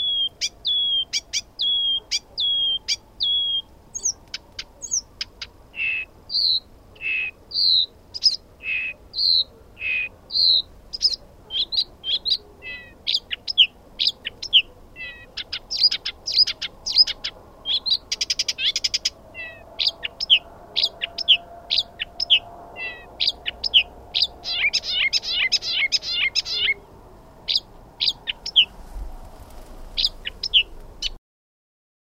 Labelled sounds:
Blyth's Reed Warbler (Acrocephalus dumetorum)
- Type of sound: song